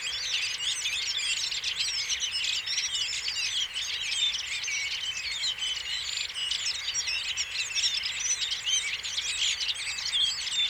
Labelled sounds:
Redwing (Turdus iliacus)